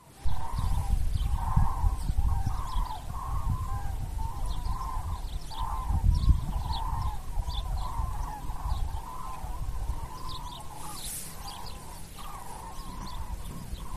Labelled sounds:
Common Crane (Grus grus)
- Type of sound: flight call
- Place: Abay, Spain
- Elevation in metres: 800
- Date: 2023-03-05 12:00
- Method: in the hand